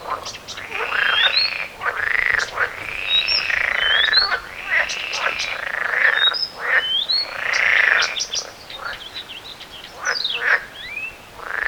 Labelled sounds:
Blyth's Reed Warbler (Acrocephalus dumetorum)
- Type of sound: song
- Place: Gedser, Frisenfelt pond, Denmark
- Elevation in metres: 4
- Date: 2014-05-26 12:47